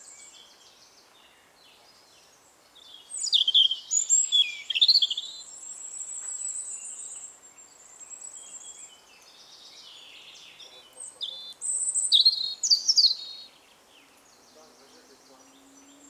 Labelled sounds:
European Robin (Erithacus rubecula)
- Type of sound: song